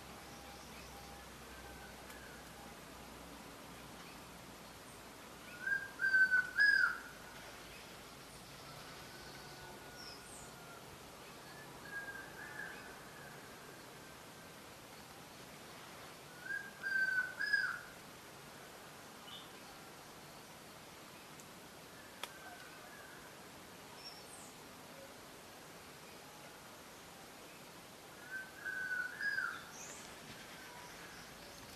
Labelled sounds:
Chestnut-crowned Antpitta (Grallaria ruficapilla)
- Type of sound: song